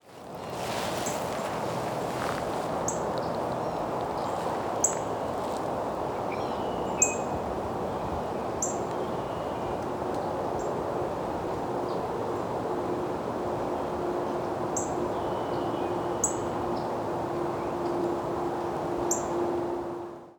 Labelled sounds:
Northern Cardinal (Cardinalis cardinalis)
- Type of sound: call
- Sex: male
- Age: adult
- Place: Pollywog Pond, Nueces County, Texas, United States
- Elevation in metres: 0
- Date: 2022-02-24 17:24
- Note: bird in a bush along a stream near sunset